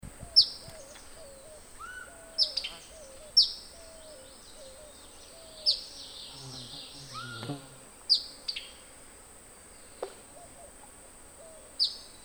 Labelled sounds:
Black Phoebe (Sayornis nigricans)
- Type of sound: call
- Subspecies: semiater
- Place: Las Cienegas National Conservation Area (Empire Gulch), Pima County, Arizona, United States
- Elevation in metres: 1400
- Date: 2011-08-19 10:15